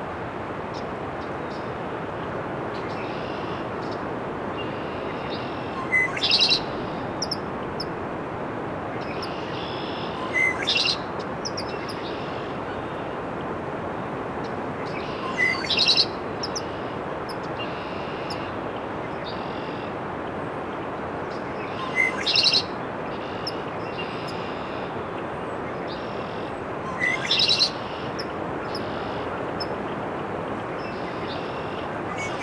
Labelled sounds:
Red-winged Blackbird (Agelaius phoeniceus)